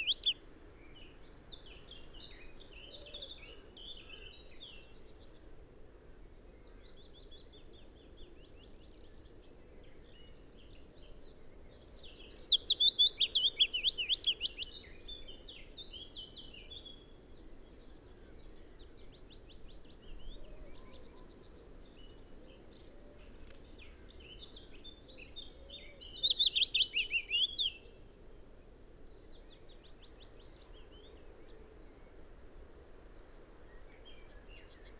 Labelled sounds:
Willow Warbler (Phylloscopus trochilus)
- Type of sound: song